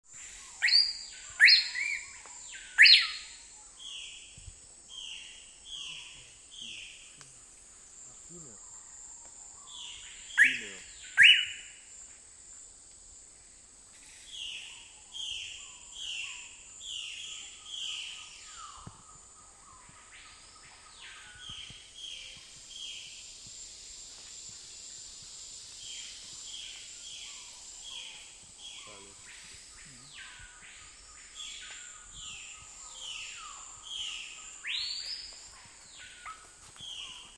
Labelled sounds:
Screaming Piha (Lipaugus vociferans)
- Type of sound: call
- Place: Ecuador Sani lodge, Napo, Ecuador
- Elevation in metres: 200
- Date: 2006-11-30 9:00